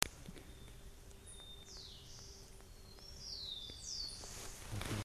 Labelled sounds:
Rufous-collared Sparrow (Zonotrichia capensis)
- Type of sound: song
- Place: RNA El Dorado, Sierra de Santa Marta, Magdalena, Colombia
- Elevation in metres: 1800